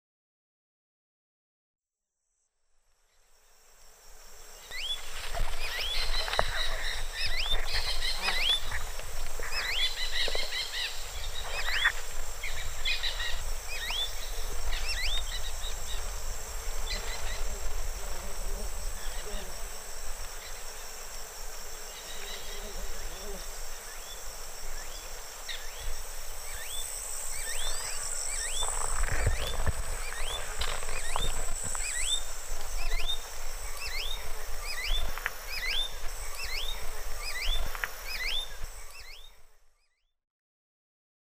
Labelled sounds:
Yellow-cheeked Becard (Pachyramphus xanthogenys)
- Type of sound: song
- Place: Xapuri, Acre, Brazil
- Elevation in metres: 220
- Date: 2013-06-22 11:30